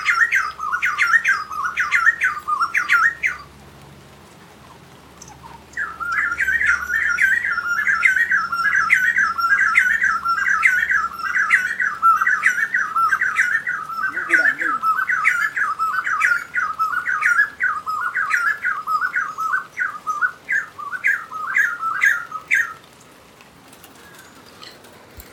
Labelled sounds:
Black-breasted Wood Quail (Odontophorus leucolaemus)